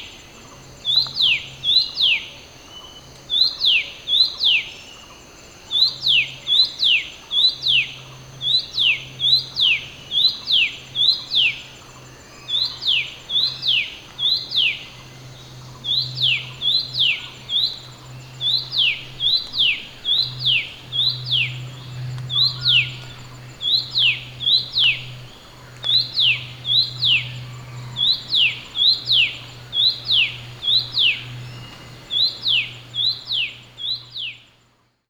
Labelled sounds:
Buff-breasted Babbler (Pellorneum tickelli)
- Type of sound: song